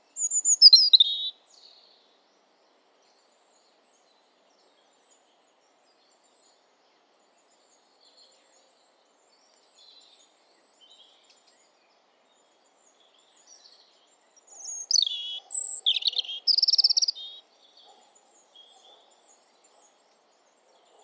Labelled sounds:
European Robin (Erithacus rubecula)